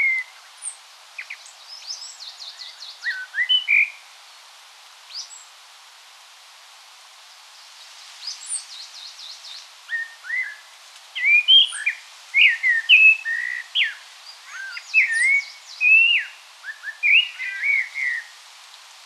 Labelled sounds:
Chinese Thrush (Turdus mupinensis)
- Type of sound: song